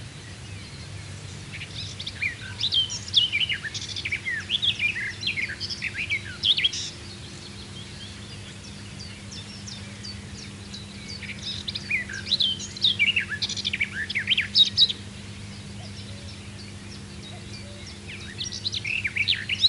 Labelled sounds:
Garden Warbler (Sylvia borin)
- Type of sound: song